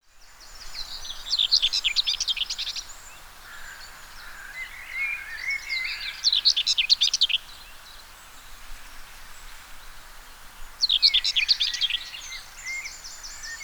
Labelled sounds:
Common Whitethroat (Curruca communis)
- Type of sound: song
- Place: Welwyn Hatfield (near Hatfield), Hertfordshire, England, United Kingdom
- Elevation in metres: 80
- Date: 2023-06-04 06:40